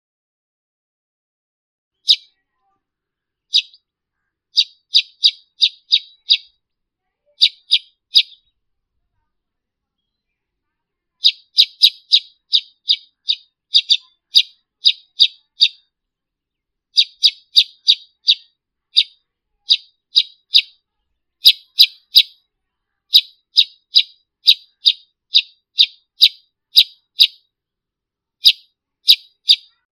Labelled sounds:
Baya Weaver (Ploceus philippinus)
- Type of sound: call
- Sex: male
- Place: Tiswadi (near Malar), North Goa, Goa, India
- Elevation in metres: 0
- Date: 2017-09-14 12:00
- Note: Single male on a telephone wire and part of a group of bayas engaged in nest building